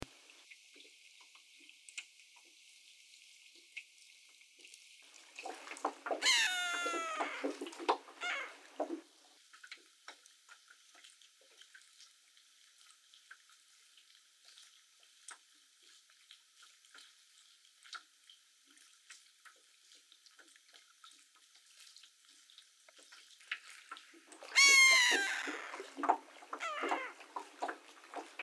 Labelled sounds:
Black Caracara (Daptrius ater)
- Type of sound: song
- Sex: male
- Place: Ilhas Lago Balbina, Brazil
- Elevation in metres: 40
- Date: 2013-12-03 12:30